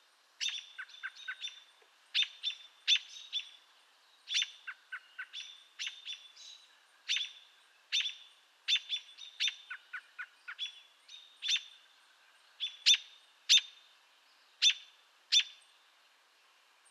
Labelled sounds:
American Robin (Turdus migratorius)
- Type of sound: alarm call